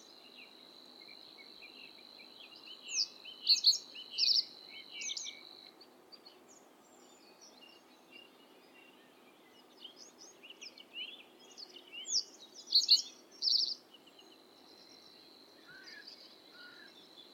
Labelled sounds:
Common Reed Bunting (Emberiza schoeniclus)
- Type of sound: begging call